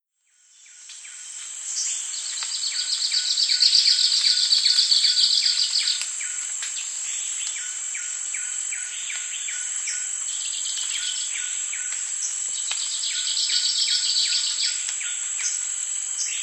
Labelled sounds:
Arctic Warbler (Phylloscopus borealis)
- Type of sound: song, subsong
- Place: Central Catchment Nature Reserve, Singapore
- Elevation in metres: 60
- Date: 2018-04-15 09:30